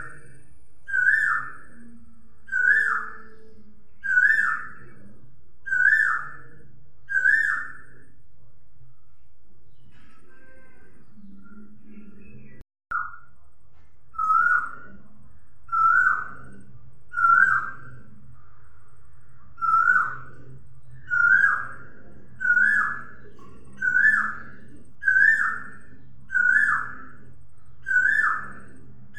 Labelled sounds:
Asian Koel (Eudynamys scolopaceus)
- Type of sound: song